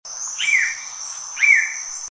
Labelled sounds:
Scarlet-rumped Cacique (Cacicus microrhynchus)
- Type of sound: song
- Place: Canopy Tower, Panama
- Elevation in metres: 240
- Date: 2001-05-20